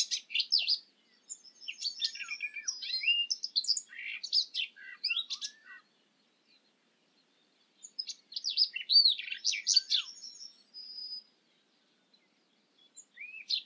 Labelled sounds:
Common Whitethroat (Curruca communis)
- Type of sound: song